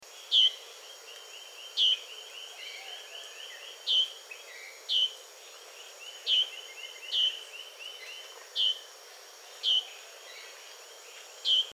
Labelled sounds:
Rose-breasted Chat (Granatellus pelzelni)
- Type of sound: call
- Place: Cristalino Jungle Lodge, MT, Brazil
- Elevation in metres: 250
- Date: 2009-08-19 09:00